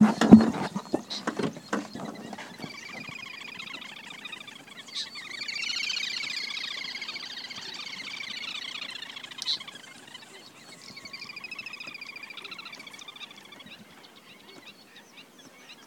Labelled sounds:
Little Grebe (Tachybaptus ruficollis)
- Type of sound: call
- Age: adult
- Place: Soutpan area, Soutpan, Free State, South Africa
- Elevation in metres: 1200
- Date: 2022-12-19 11:00